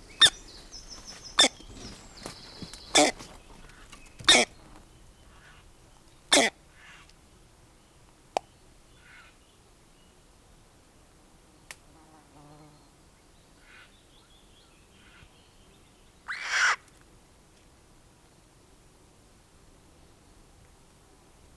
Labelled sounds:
Grey Heron (Ardea cinerea)
- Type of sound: call